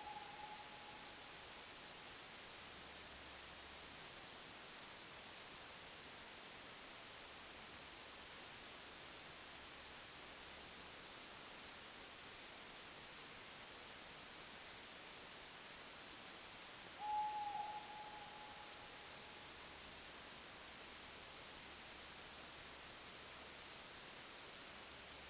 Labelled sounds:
Tawny Owl (Strix aluco)
- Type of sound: song